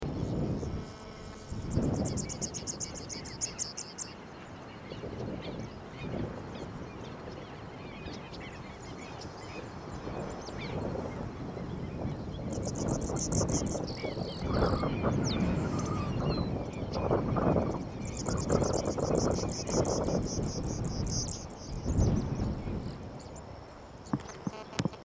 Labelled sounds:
Grassland Yellow Finch (Sicalis luteola)
- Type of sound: song
- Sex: male
- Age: adult
- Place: Trilha do Talha-Mar, PARNA Lagoa do Peixe, Tavares, Rio Grande do Sul, Brazil
- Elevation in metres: 0
- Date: 2019-11-21 07:00